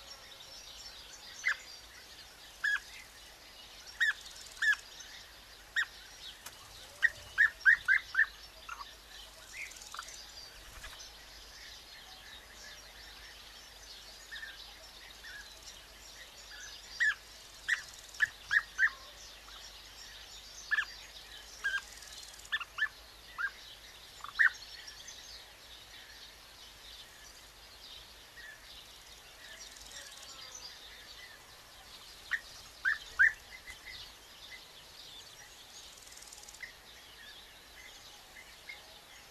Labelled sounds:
European Bee-eater (Merops apiaster)